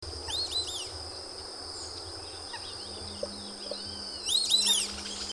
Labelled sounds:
White-faced Whistling Duck (Dendrocygna viduata)
- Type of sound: flight call
- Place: Piracicaba, São Paulo, Brazil
- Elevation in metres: 500
- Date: 2016-11-29 08:30